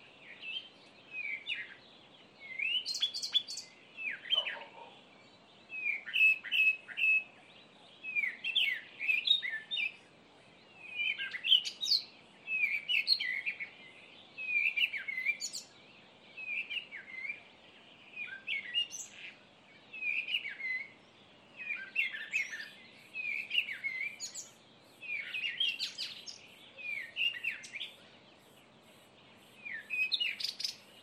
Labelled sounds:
Cape Robin-Chat (Cossypha caffra)
- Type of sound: song